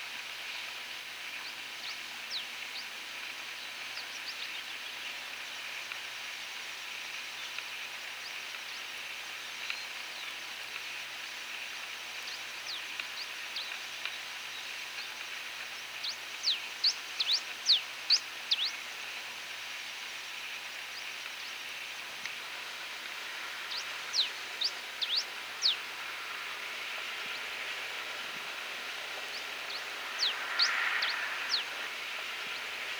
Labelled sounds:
Black-and-rufous Warbling Finch (Poospiza nigrorufa)
- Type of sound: song
- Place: Reserva Ecológica Costanera Sur, Capital Federal, Buenos Aires, Argentina
- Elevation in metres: 10
- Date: 1995-01-02 10:15